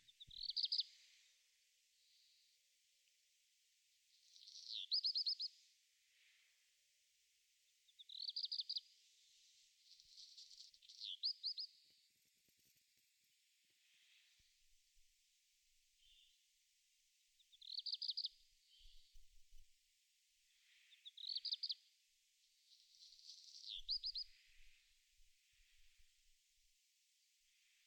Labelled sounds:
Black Redstart (Phoenicurus ochruros)
- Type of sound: song
- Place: Morlaas, Pyrénées-Atlantiques, Aquitaine-Limousin-Poitou-Charentes, France
- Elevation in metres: 340
- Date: 2017-07-22 12:00